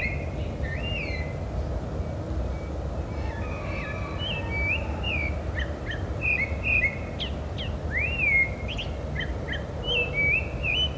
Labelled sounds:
Rufous-bellied Thrush (Turdus rufiventris)
- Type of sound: song